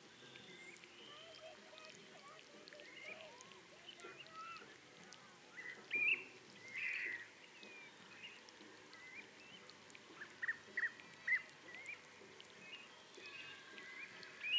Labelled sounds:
Common Ringed Plover (Charadrius hiaticula)